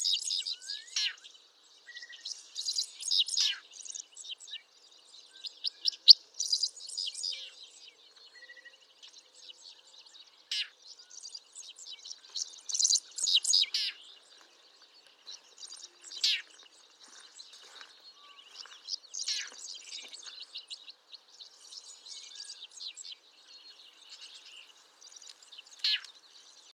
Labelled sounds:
Yellow-breasted Chat (Icteria virens)
- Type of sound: call